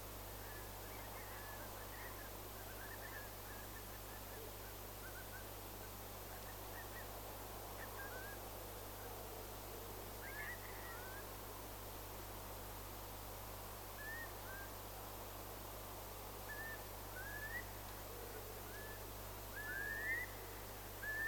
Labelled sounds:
Eurasian Curlew (Numenius arquata)
- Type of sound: nocturnal flight call
- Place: Põlde (near Kaasiku), Saue Parish, Harju maakond, Estonia
- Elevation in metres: 40
- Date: 2020-04-22 00:00